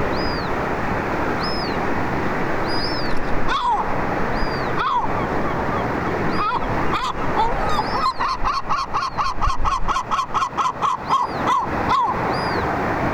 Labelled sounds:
Yellow-legged Gull (Larus michahellis)
- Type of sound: begging call, call
- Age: nestling
- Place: O Morrazo (near Ons), Pontevedra, Galicia, Spain
- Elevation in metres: 10
- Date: 2021-06-19 12:00
- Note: Adult with chick